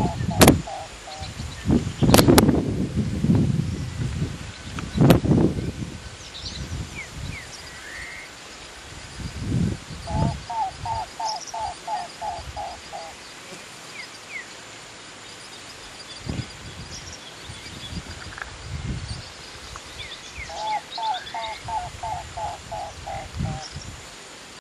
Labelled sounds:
Dark-billed Cuckoo (Coccyzus melacoryphus)
- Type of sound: song